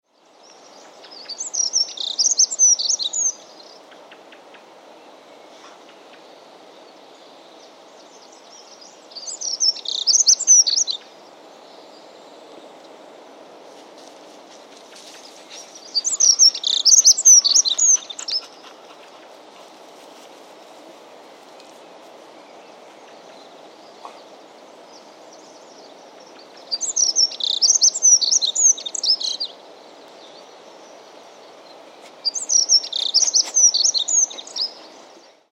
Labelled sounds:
Dunnock (Prunella modularis)
- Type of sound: song
- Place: Piñeiral do Con do Forno, Arousa, Galicia, Spain
- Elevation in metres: 30
- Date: 2022-04-17 10:00
- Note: A dog sniffing